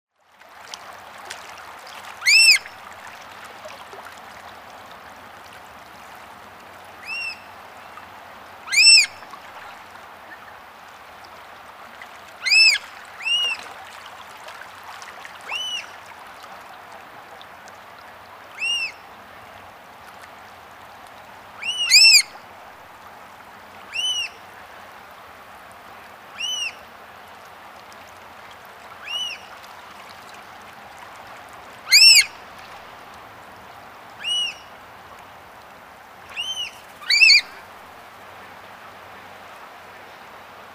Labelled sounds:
Black Oystercatcher (Haematopus bachmani)
- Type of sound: call, flight call
- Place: Dana Point Harbor, Orange County, California, United States
- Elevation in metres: 0
- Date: 2015-04-07 13:42
- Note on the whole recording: pair got separated, the near bird called to farther bird and farther bird responded, they flew towards the end of the recording